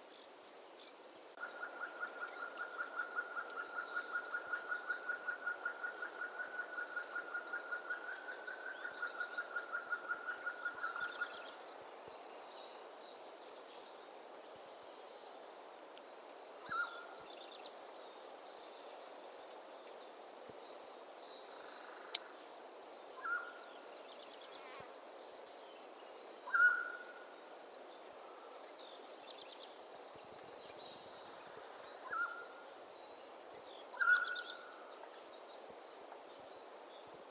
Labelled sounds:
Mountain Quail (Oreortyx pictus)